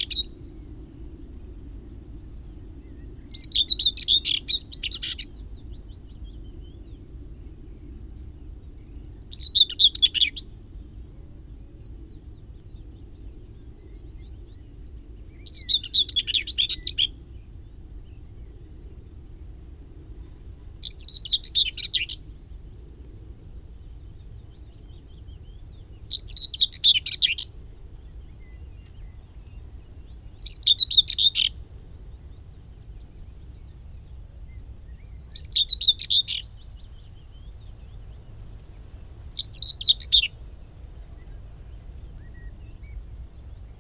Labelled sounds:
Common Whitethroat (Curruca communis)